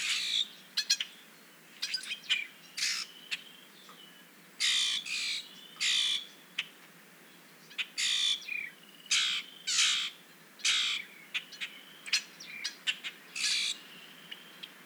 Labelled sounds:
Common Grackle (Quiscalus quiscula)